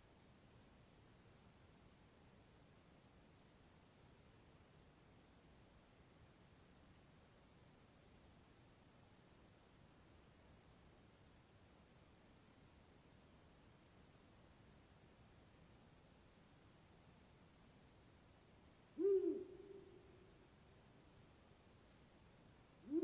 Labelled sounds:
Ural Owl (Strix uralensis)
- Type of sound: song